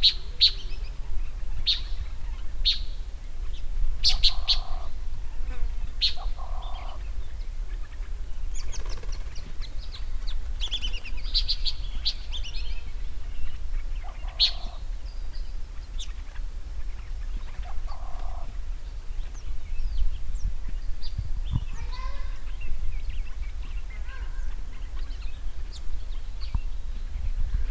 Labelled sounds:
Red-backed Mousebird (Colius castanotus)
- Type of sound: call